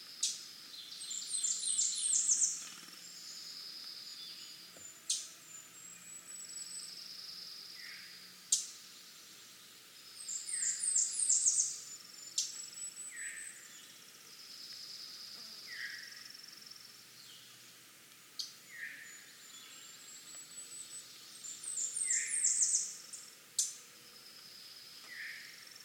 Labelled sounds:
Blackburnian Warbler (Setophaga fusca)
- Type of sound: song